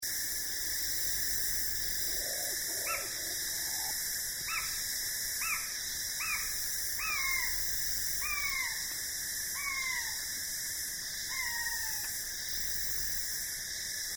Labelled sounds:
Sula Pitta (Erythropitta dohertyi)
- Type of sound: call
- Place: north of Kawalu, Peleng (site 1), Indonesia
- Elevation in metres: 60
- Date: 2011-06-25 07:30
- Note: 'Sula Pitta'. The taxonomy of the erythrogaster group may need revision - more than one species may be involved. Vocalisations differ more between taxa currently included in E. erythrogaster than they do between, for example, the recently split 'banded' pittas of the Greater Sunda region. This series of calls is typical of this taxon